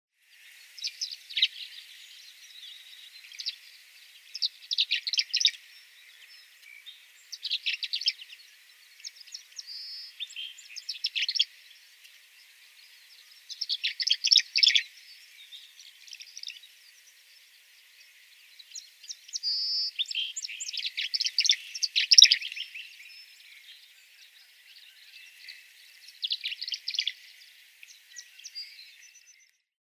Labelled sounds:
Tree Swallow (Tachycineta bicolor)
- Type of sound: song
- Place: Horicon Marsh, Dodge Co, Wisconsin, United States
- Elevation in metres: 260
- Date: 2011-05-18 12:03